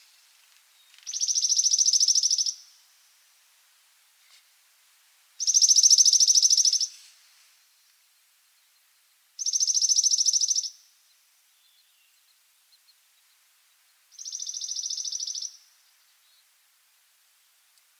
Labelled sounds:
Dark-eyed Junco (Junco hyemalis)
- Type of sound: song